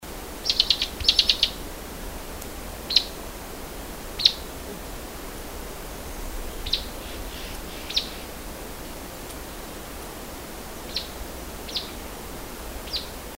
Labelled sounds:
White-tailed Nuthatch (Sitta himalayensis)
- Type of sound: call
- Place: Rhododendron forest, Vinyak, Uttarakhand, India
- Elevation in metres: 2300
- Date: 2011-03-04
- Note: Two birds moving about open forest with some White-browed Shrike-babblers